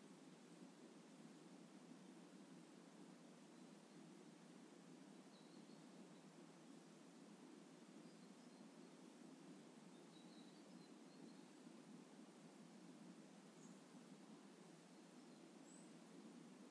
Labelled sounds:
Goldcrest (Regulus regulus)
- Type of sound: call